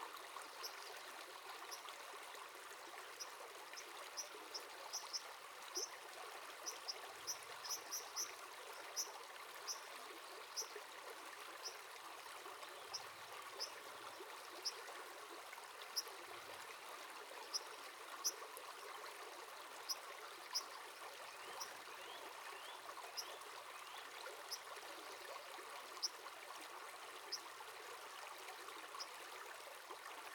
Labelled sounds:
White-throated Dipper (Cinclus cinclus)